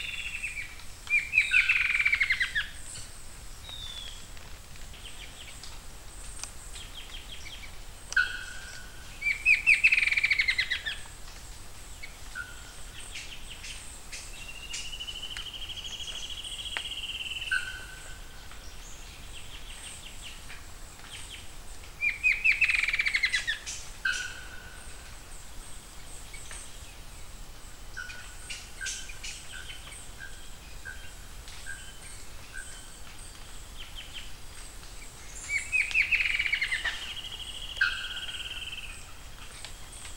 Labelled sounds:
Rufous-margined Antwren (Herpsilochmus rufimarginatus)
- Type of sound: song